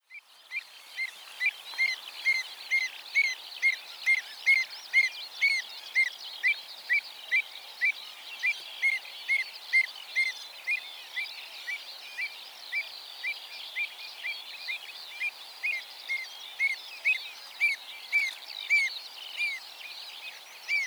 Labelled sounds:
Pied Avocet (Recurvirostra avosetta)
- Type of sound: alarm call
- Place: Coastal meadows near Põgari-Sassi, Estonia
- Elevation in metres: 0
- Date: 2021-06-04 08:00
- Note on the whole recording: HPF. Same as XC656604, XC656605 and XC656607